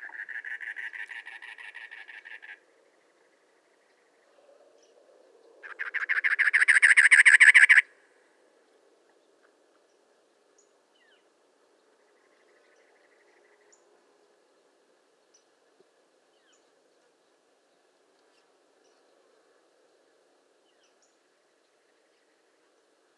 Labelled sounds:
Cactus Wren (Campylorhynchus brunneicapillus)